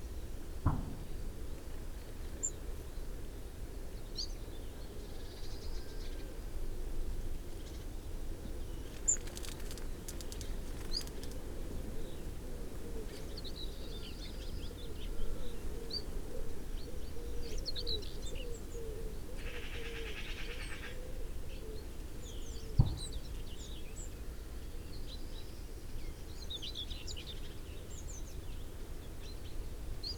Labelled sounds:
Willow Warbler (Phylloscopus trochilus)
- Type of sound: call